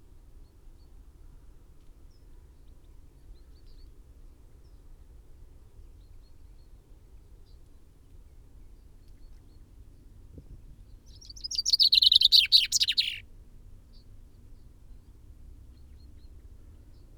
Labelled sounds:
Common Chaffinch (Fringilla coelebs)
- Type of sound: song